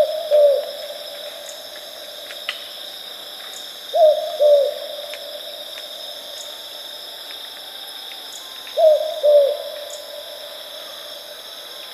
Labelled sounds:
Australian Boobook (Ninox boobook)
- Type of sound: song